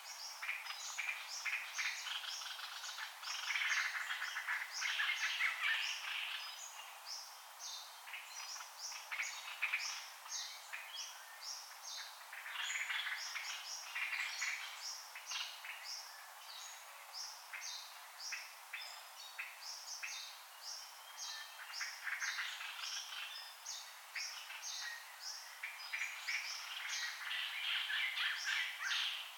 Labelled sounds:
Placid Greenbul (Phyllastrephus placidus)
- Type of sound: call
- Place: Dibililo camp, Mafwemiro forest, Mpwapwa, Dodoma Region, Tanzania
- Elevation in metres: 1972
- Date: 2019-06-11 06:48